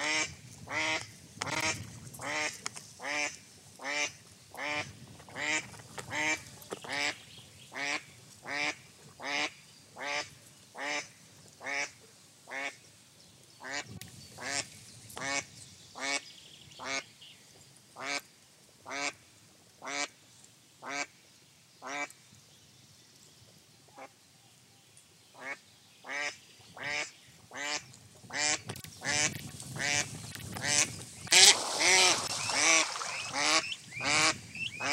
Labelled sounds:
Mallard (Anas platyrhynchos)